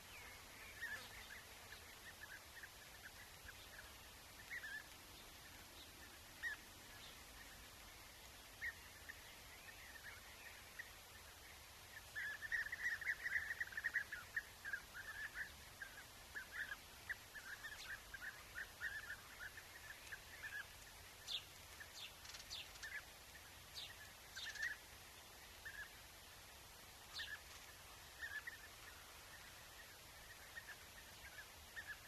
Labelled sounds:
European Bee-eater (Merops apiaster)